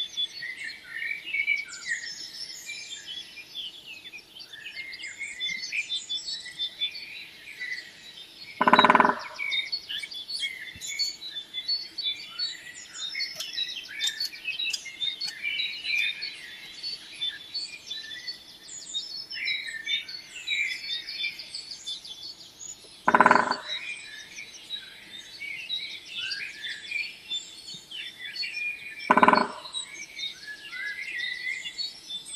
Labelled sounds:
Great Spotted Woodpecker (Dendrocopos major)
- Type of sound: drumming